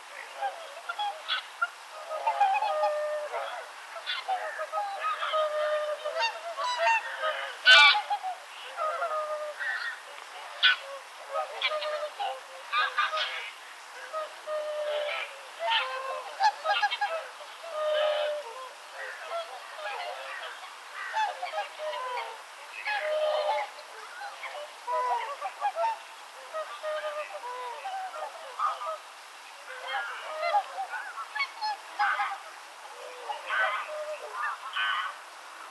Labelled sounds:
Whooper Swan (Cygnus cygnus)